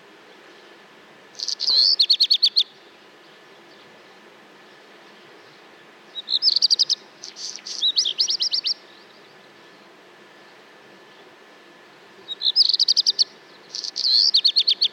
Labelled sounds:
Common Redstart (Phoenicurus phoenicurus)
- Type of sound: song